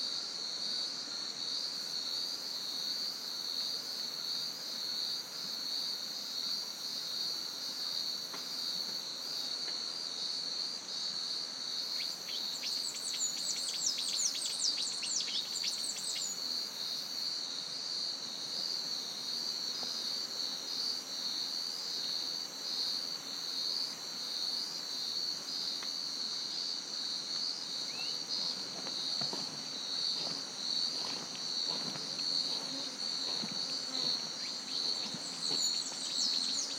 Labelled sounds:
Palm Tanager (Thraupis palmarum)
- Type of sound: song